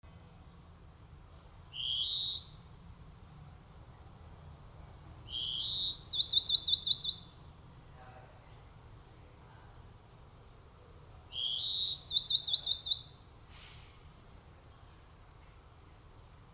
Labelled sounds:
European Greenfinch (Chloris chloris)
- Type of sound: song
- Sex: male
- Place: Córdoba, Córdoba, Andalucía, Spain
- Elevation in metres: 110
- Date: 2018-04-28
- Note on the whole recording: Grabado en la azotea de mi bloque de pisos. Vivo cerca de una zona ajardinada y a menudo diversas aves utilizan la azotea como cantadero. El patio hace caja de resonancia ayudándome a realizar buenas grabaciones